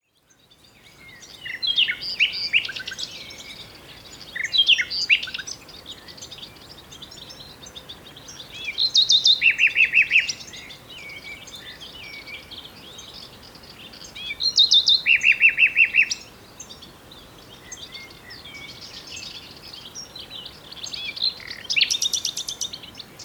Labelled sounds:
Common Nightingale (Luscinia megarhynchos)
- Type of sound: song
- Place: Salinas da Ribeira do Almargem, Tavira, Faro, Portugal
- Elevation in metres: 0
- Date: 2020-05-09 08:43